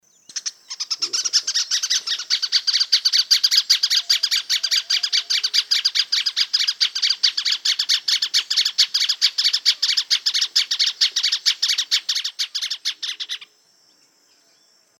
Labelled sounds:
Rufous-fronted Thornbird (Phacellodomus rufifrons)
- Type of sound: song
- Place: Chapada Diamantina. APA de Marimbus-Iraquara, Brazil
- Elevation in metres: 340
- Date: 2004-03-28 17:14
- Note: Secondary growth beside marshes